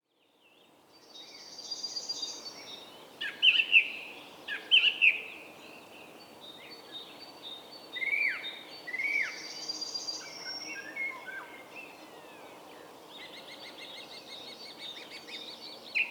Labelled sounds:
Song Thrush (Turdus philomelos)
- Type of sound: song
- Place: Gmina Wyry (near Wyry), Powiat mikołowski, Śląskie, Poland
- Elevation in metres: 280
- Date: 2021-05-09 07:40
- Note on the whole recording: A cluster of trees in a field. ME 66, Tascam DR-100 MK III